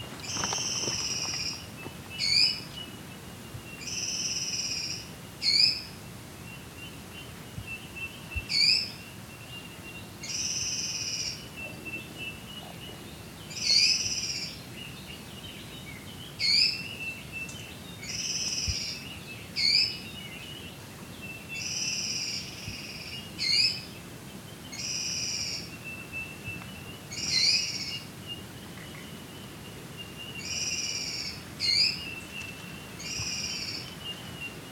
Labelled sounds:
Santa Marta Antpitta (Grallaria bangsi)
- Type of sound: call